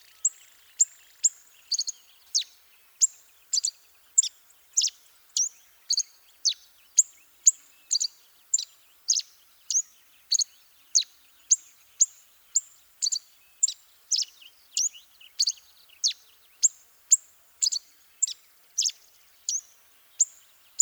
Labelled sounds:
Botteri's Sparrow (Peucaea botterii)
- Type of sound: song